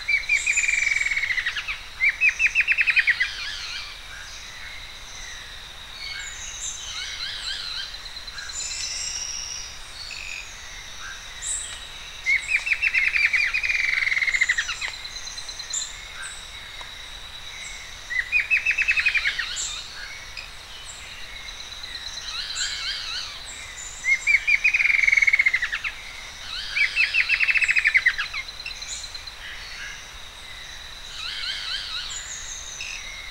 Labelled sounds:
Rufous-margined Antwren (Herpsilochmus rufimarginatus)
- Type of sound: song